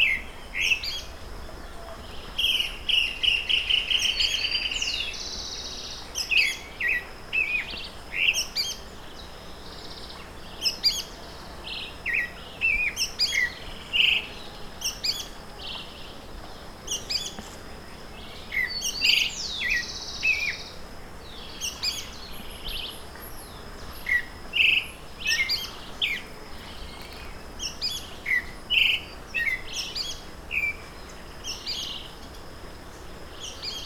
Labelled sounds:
Creamy-bellied Thrush (Turdus amaurochalinus)
- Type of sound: song